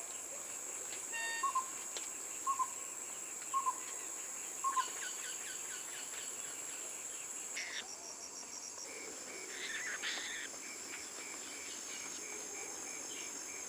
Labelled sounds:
Blue-and-white Kingfisher (Todiramphus diops)
- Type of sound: begging call